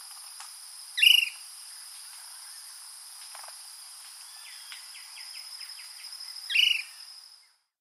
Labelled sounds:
Short-crested Flycatcher (Myiarchus ferox)
- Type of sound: call
- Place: REGUA 'Forest Fragment', RJ, Brazil
- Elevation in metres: 70
- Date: 2015-10-04 09:30